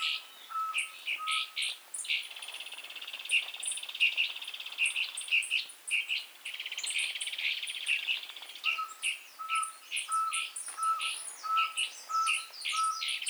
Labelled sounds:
Yungas Pygmy Owl (Glaucidium bolivianum)
- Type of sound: song